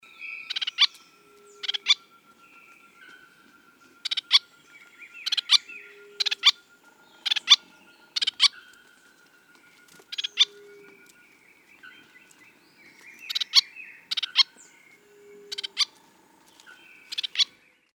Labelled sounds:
Rufous-capped Spinetail (Synallaxis ruficapilla)
- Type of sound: song
- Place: Teresópolis, RJ. Canoas, Brazil
- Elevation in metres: 900
- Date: 2002-09-11 06:39
- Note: Montane secondary growth